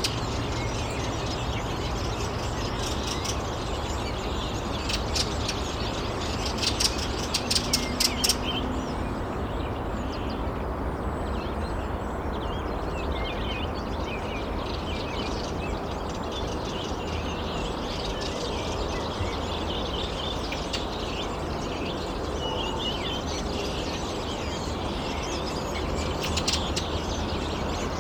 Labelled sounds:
Redwing (Turdus iliacus)
- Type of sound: alarm call